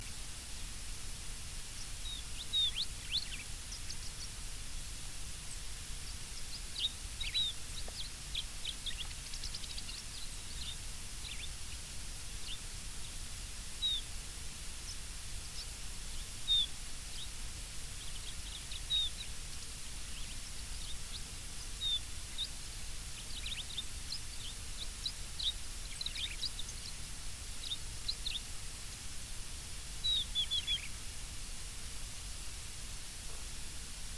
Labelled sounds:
Tawny-headed Swallow (Alopochelidon fucata)
- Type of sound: call
- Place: Serra da Canastra, Minas Gerais, Brazil
- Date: 2004-08-03 07:00
- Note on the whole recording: ID certainty 70%. (Archiv. tape 329 side B track 28 seq. B)